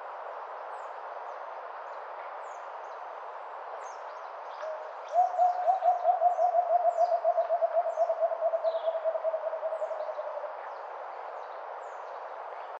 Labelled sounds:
White-eared Brown Dove (Phapitreron leucotis)
- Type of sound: song